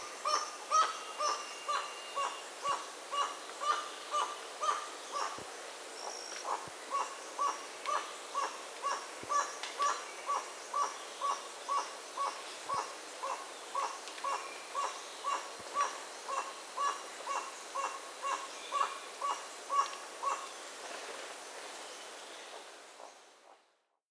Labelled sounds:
White-throated Toucanet (Aulacorhynchus albivitta)
- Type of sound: song